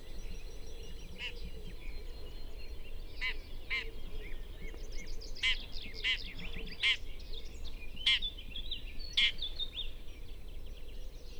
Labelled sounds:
Red-backed Shrike (Lanius collurio)
- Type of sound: call
- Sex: male
- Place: VIELSALM Route de Saint-Vith (near Vielsalm), Luxembourg, Région Wallonne, Belgium
- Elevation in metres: 360
- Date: 2023-05-11 08:30